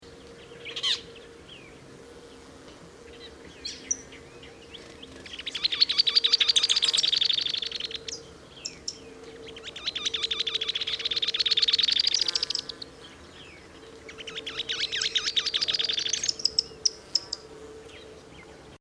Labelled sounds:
Dusky-tailed Canastero (Pseudasthenes humicola)
- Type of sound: song
- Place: Mahuida, La Reina, Santiago, Chile
- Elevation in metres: 850
- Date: 2013-12-01 09:00